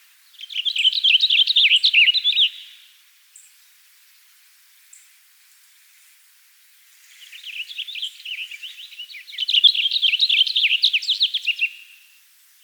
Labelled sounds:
Cassin's Finch (Haemorhous cassinii)
- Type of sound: song
- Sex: male
- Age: adult
- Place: Idlewild Campground, United States
- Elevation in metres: 1600
- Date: 2019-05-17 12:30
- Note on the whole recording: Bird perched at the top of a Ponderosa Pine in a campground forested with Ponderosas. A second bird can be heard occasionally countersinging